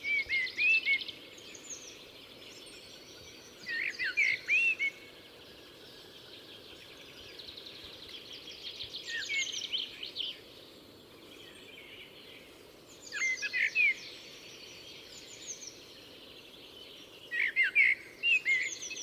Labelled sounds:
Common Blackbird (Turdus merula)